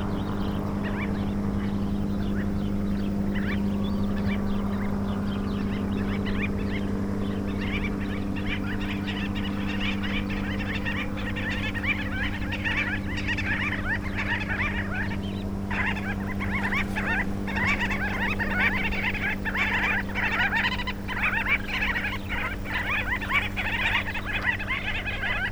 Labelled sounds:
Gull-billed Tern (Gelochelidon nilotica)
- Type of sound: call, flight call
- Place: Mas d'Agon, Camargue, France
- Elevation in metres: 0
- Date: 2023-07-23 10:00